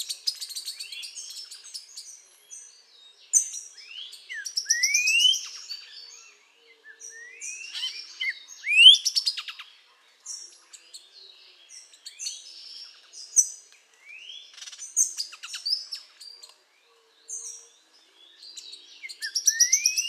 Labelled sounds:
Cinnamon-bellied Saltator (Saltator grandis)